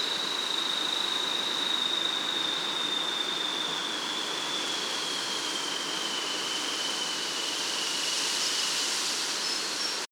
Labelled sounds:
Yellow-bellied Bush Warbler (Horornis acanthizoides)
- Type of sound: song